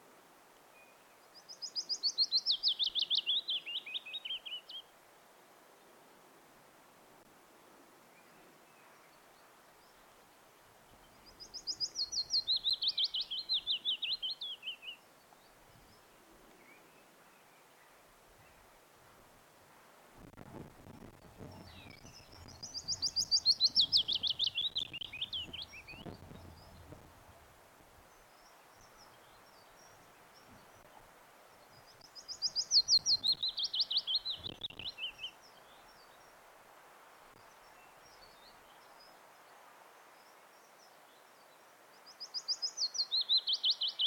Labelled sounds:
Willow Warbler (Phylloscopus trochilus)
- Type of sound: song
- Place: Śnieżnik (mountain peak), Kłodzko County, Lower Silesian Voivodeship, Poland
- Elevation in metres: 1400
- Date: 2022-05-11 8:00
- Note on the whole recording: windy, a hillside with small spruces